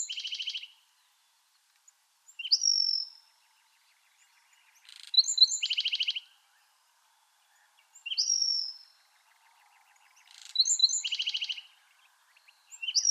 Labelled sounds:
Black-throated Sparrow (Amphispiza bilineata)
- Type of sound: dawn song